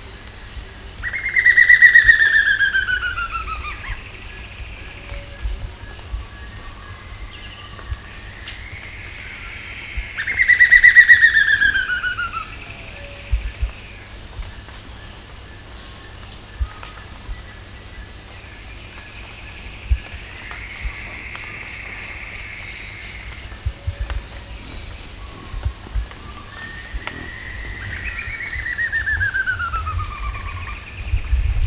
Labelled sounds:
Amazonian Barred Woodcreeper (Dendrocolaptes certhia)
- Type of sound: song